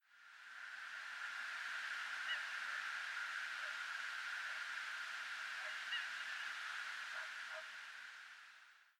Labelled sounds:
Eurasian Coot (Fulica atra)
- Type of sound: flight call
- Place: Tychy Hetmańska (near Tychy), Tychy, śląskie, Poland
- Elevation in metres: 260
- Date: 2019-05-27 01:44